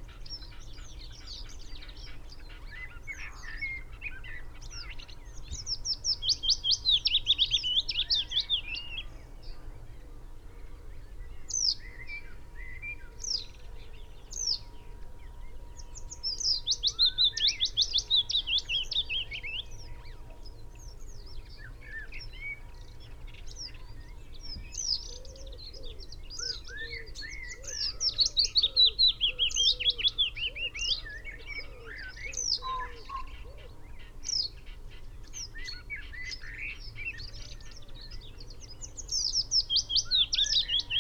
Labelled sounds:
Western Yellow Wagtail (Motacilla flava)